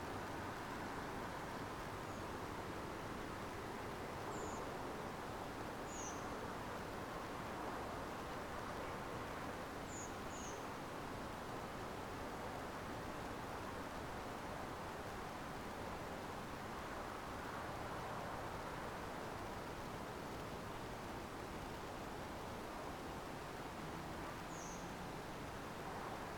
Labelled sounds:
Redwing (Turdus iliacus)
- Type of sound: nocturnal flight call
- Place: Great Britain (near London), Greater London, England, United Kingdom
- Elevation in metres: 70
- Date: 2020-11-04 23:30